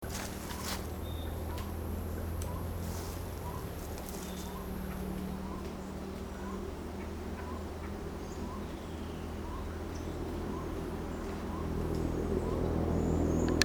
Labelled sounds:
Tody Motmot (Hylomanes momotula)
- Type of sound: call
- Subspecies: momotula
- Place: EcoFinca Luna del Puente, Santa Cruz de Yojoa, Cortés, Honduras
- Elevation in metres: 650
- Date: 2016-08-06 15:30